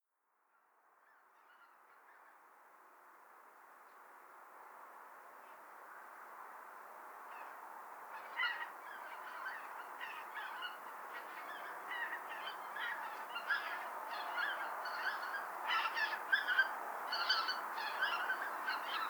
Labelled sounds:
Greater White-fronted Goose (Anser albifrons)
- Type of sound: flight call
- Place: Ida Gerhard, Netherlands
- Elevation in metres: 10
- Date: 2020-11-22 21:18